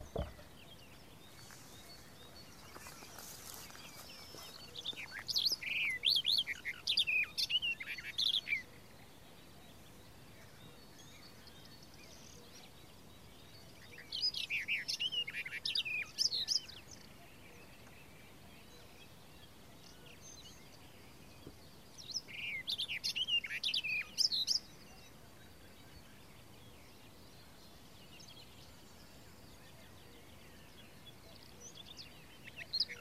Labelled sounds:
Barred Warbler (Curruca nisoria)
- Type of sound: song
- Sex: male
- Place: Bielsk Podlaski (near Treszczotki), bielski, podlaskie, Poland
- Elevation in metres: 140
- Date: 2015-06-04 04:00